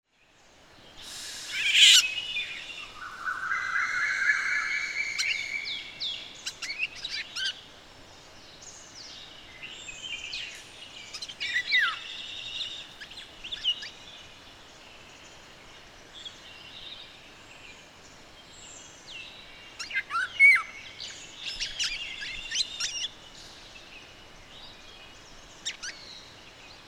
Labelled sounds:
Indian Golden Oriole (Oriolus kundoo)
- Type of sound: call, song
- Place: National Centre for Biological Sciences (NCBS), GKVK Campus, Karnataka, India
- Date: 2019-04-01 6:12